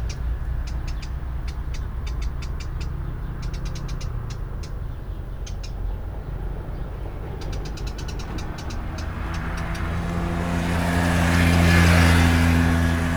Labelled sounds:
Sardinian Warbler (Curruca melanocephala)
- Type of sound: alarm call